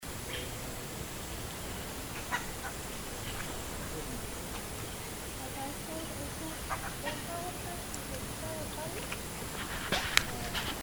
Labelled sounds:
Giant Cowbird (Molothrus oryzivorus)
- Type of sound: song
- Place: San Jose de Guaviare - Departamento del Guaviare, Colombia
- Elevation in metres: 50
- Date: 2012-06-26 07:22